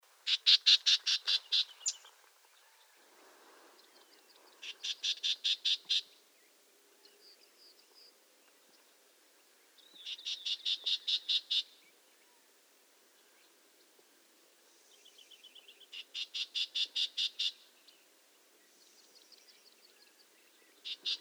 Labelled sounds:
Black-tailed Gnatcatcher (Polioptila melanura)
- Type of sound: call, song
- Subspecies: lucida
- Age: adult
- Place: Papago Well, Cabeza Prieta NWR, United States
- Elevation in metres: 200
- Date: 2019-02-26 07:41
- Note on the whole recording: singing while foraging 1 m up in dense shrubbery; different from the one recorded earlier; individual no. 2 recorded on this date (other is XC595926)